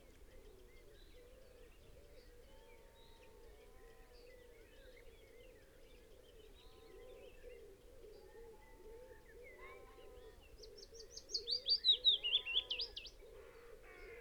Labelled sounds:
Willow Warbler (Phylloscopus trochilus)
- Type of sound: song